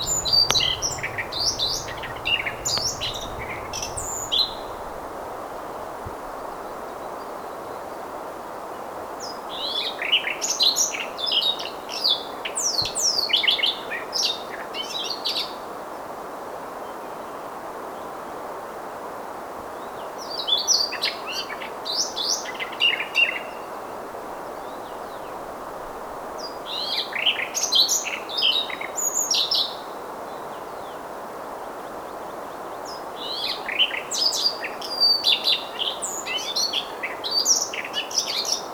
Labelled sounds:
Siberian Rubythroat (Calliope calliope)
- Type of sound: song